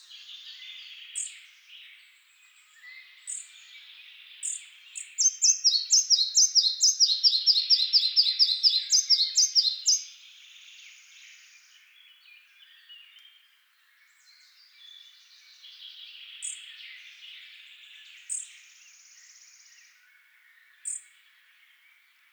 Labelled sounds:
Red-breasted Flycatcher (Ficedula parva)
- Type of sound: song